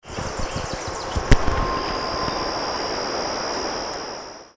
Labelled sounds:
Black Tinamou (Tinamus osgoodi)
- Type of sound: song
- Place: San Pedro, Manu Road, Peru
- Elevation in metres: 1400
- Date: 2011-09-21 13:38
- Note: Not seen. First song in over an hour - saved by pre-rec! First half second or so way off-mic, then (after crackle) more or less facing the right direction